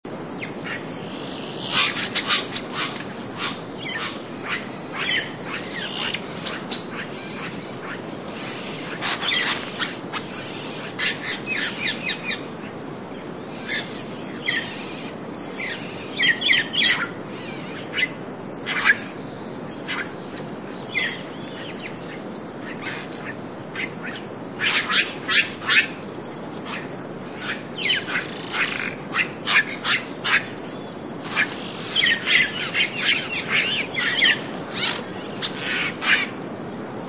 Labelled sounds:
Red-rumped Cacique (Cacicus haemorrhous)
- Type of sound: call
- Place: Iguazu National Park, Misiones, Argentina
- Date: 1992-11-12